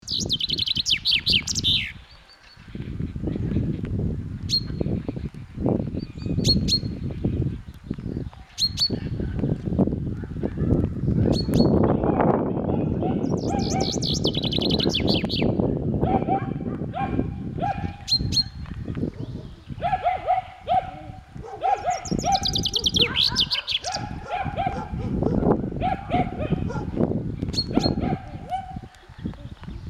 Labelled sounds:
Common Chaffinch (Fringilla coelebs)
- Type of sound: call, song
- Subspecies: coelebs
- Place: Toky, Pidvolochys'kyi district, Ternopil's'ka oblast, Ukraine
- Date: 2021-03-28 12:27